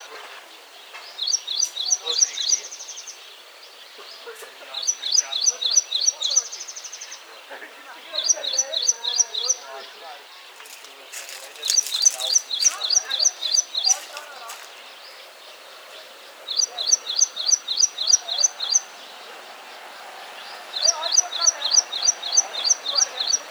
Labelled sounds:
Ashy Prinia (Prinia socialis)
- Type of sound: song
- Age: adult
- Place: Sawai Madhopur, Bharatpur Division, Rajasthan, India
- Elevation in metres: 260
- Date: 2023-02-23 13:00
- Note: In garden of Heritage Haveli Hotel, outside Sawai Madhopur